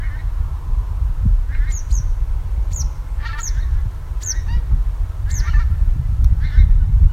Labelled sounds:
Eastern Yellow Wagtail (Motacilla tschutschensis)
- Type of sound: call, flight call
- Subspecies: tschutschensis
- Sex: male
- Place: Great Britain (near Sedgeford), Norfolk, England, United Kingdom
- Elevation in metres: 40
- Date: 2019-12-31 13:00